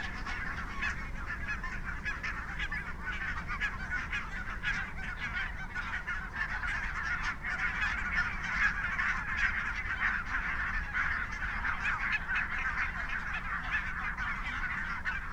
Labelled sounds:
Barnacle Goose (Branta leucopsis)